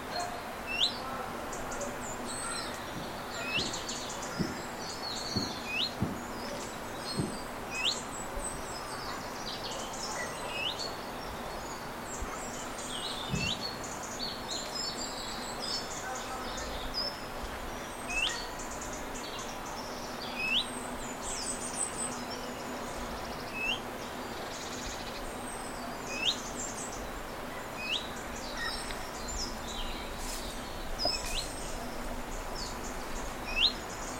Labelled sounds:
Willow Warbler (Phylloscopus trochilus)
- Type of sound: call